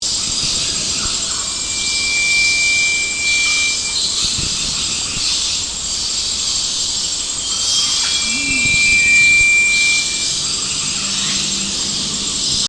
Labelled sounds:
Glossy-mantled Manucode (Manucodia ater)
- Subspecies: ater
- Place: Timika, Freeport, Mimika, Papua, Indonesia
- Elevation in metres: 100
- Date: 2000-08-07 16:00